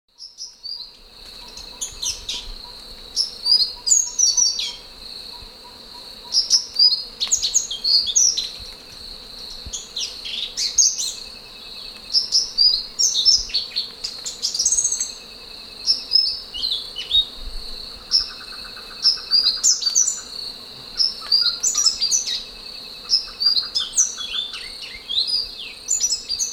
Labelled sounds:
White-bellied Crested Flycatcher (Elminia albiventris)
- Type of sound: song
- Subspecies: albiventris
- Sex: male
- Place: Moka-Biao Trail, Bioko Sur, Equatorial Guinea
- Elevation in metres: 1600
- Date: 2016-01-30 10:00
- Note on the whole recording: Very active bird singing above the trail. Photographed. eBird checklist